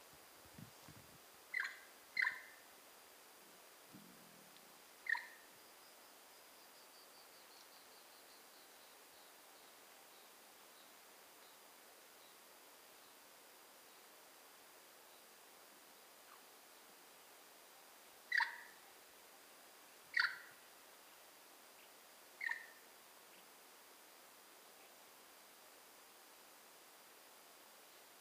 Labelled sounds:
Black-throated Magpie-Jay (Calocitta colliei)
- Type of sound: call